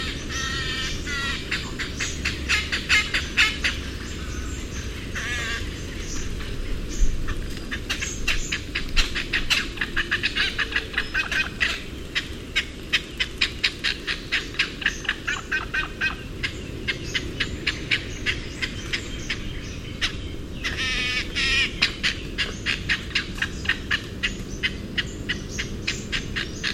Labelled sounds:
Seychelles Bulbul (Hypsipetes crassirostris)
- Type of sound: call
- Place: Port Glaud, Seychelles
- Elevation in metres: 500
- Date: 2017-10-26 16:00